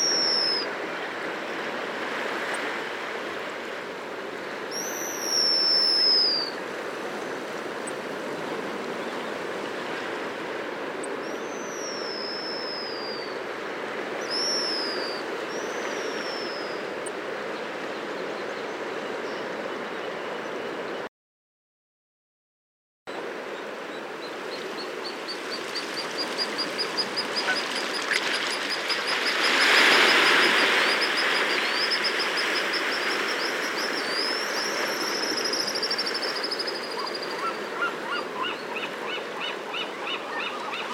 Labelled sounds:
Pigeon Guillemot (Cepphus columba)